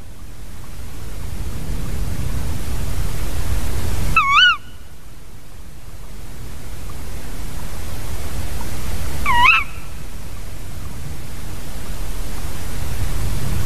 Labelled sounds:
Tawny Owl (Strix aluco)